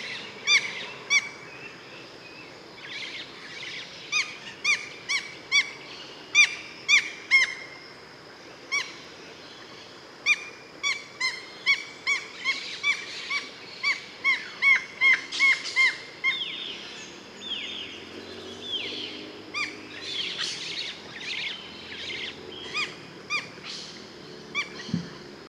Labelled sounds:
Noisy Friarbird (Philemon corniculatus)
- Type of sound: song